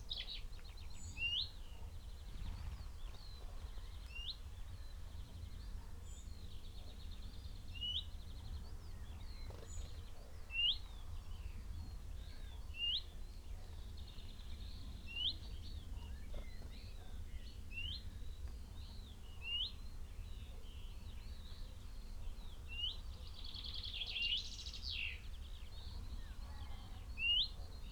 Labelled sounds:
Willow Warbler (Phylloscopus trochilus)